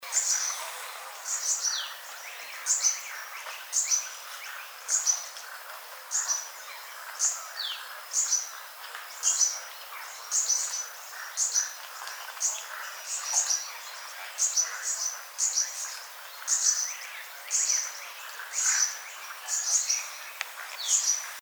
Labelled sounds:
Bolivian Tyrannulet (Zimmerius bolivianus)
- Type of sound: call
- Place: Miguelito Pipeline Rd., Cochabamba dept., Bolivia
- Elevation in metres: 1700
- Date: 2009-09-21 08:00
- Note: Natural single-note 'tew' calls from an unseen bird in humid subtropical cloudforest edge